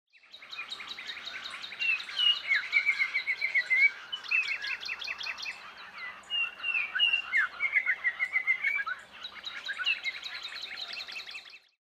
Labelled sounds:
Altamira Oriole (Icterus gularis)
- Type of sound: song
- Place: Santa Ana National Wildlife Refuge, Texas, United States
- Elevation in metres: 30
- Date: 2015-05-12 11:03
- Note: I briefly saw as it quckly move through area